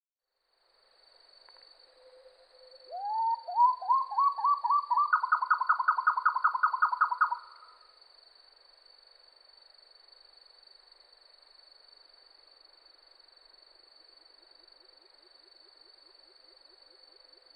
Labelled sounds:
Spotted Nightjar (Eurostopodus argus)
- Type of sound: song
- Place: Old Calder Highway, Hattah, Victoria, Australia
- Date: 2023-10-19 20:00